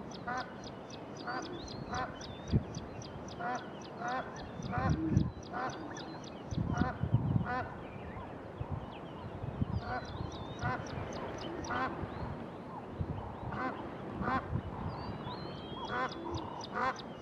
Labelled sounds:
Egyptian Goose (Alopochen aegyptiaca)
- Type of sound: call